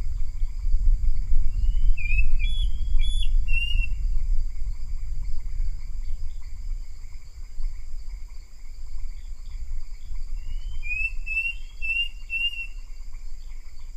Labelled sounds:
Striped Cuckoo (Tapera naevia)
- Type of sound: song